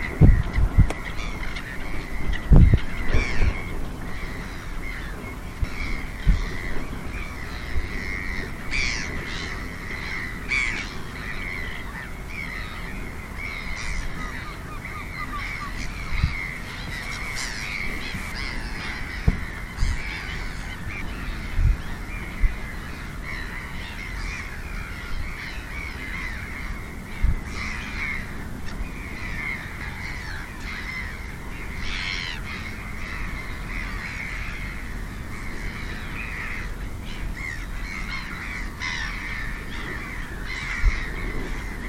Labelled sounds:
Hartlaub's Gull (Chroicocephalus hartlaubii)
- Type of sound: call